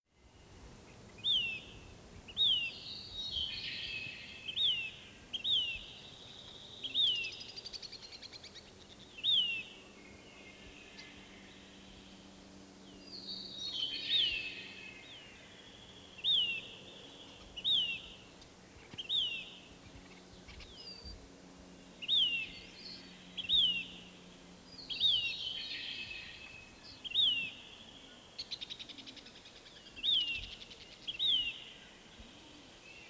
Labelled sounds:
Say's Phoebe (Sayornis saya)
- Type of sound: song
- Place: Deep Lake (Sun Lake), Washington, United States
- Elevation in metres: 400
- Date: 1990-05-25 07:00